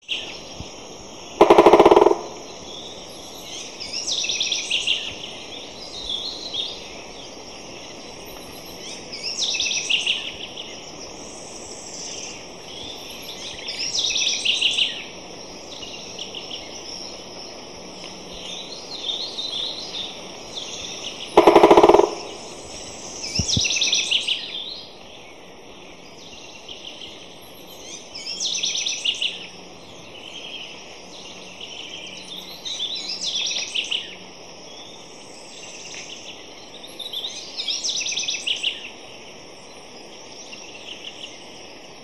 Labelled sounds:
Guayaquil Woodpecker (Campephilus gayaquilensis)
- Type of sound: drumming
- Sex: male
- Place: Un Poco del Choco, Pichincha, Ecuador
- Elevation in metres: 1700
- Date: 2013-03-23 10:00